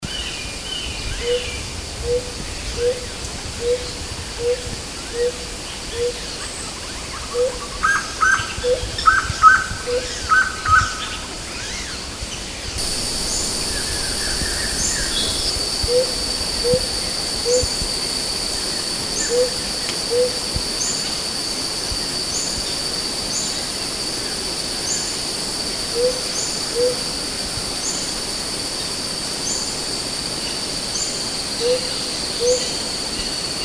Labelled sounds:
Bare-headed Laughingthrush (Melanocichla calva)
- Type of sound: call, song
- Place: Mount Kinabalu, Silau Silau Trail, Sabah, Borneo, Malaysia
- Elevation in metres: 1600
- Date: 2009-08-13
- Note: Two birds moving through the canopy in a large flock of Sunda Laughingthrush. Seen bobbing and inflating airsacs while duetting. Two cuts pasted together